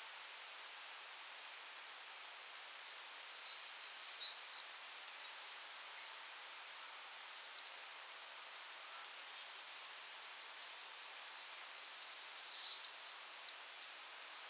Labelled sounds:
Common Swift (Apus apus)
- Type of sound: flight call